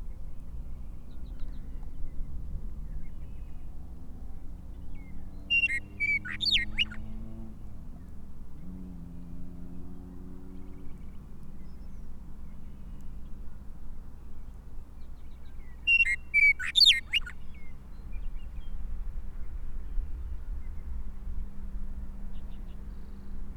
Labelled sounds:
Western Meadowlark (Sturnella neglecta)
- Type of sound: song